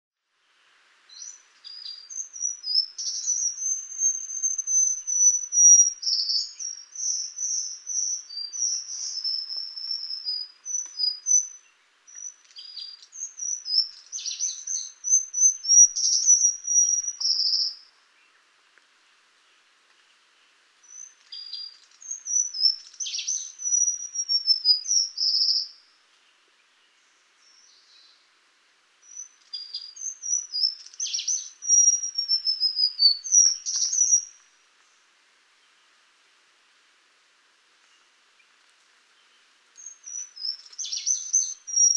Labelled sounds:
White-gorgeted Flycatcher (Anthipes monileger)
- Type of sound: song
- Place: Eagle Nest, Bompu camp area, Arrunachal Pradesh, India
- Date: 2018-04-01 15:00